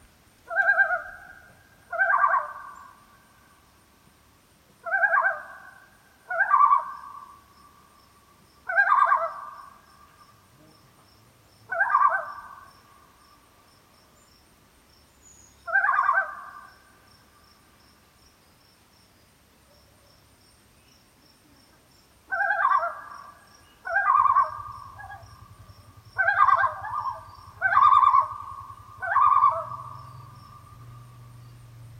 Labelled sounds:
Common Loon (Gavia immer)
- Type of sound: song
- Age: adult
- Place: La Minerve, Québec, Canada
- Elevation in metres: 215
- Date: 2022-09-11 11:47
- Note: Four Common Loons were resting together in the water, approximately 30 meters from shore. Surrounding vegetation : deciduous forest (maple, yellow birch). Only one of the birds was vocalizing, but in a few instances a faint reply is heard. 24 oC, cloudy, light breeze